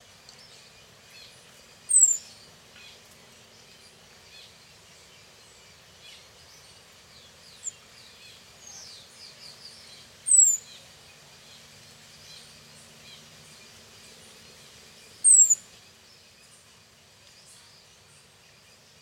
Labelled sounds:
Scaly-breasted Thrasher (Allenia fusca)
- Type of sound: call
- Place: Castries, St Lucia
- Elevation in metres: 20
- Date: 2005-07-05 15:30
- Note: high-pitched 'tseer' call